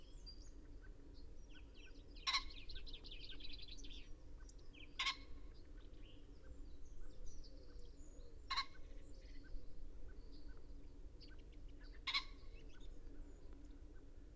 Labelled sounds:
Common Pheasant (Phasianus colchicus)
- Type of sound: call
- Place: Ryedale District (near West Lutton), North Yorkshire, England, United Kingdom
- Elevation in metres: 100
- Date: 2016-02-16 06:59